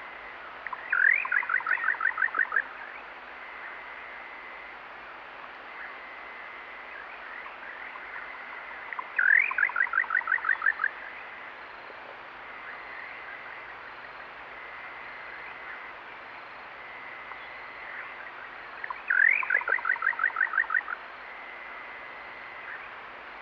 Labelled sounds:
Little Nightjar (Setopagis parvula)
- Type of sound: song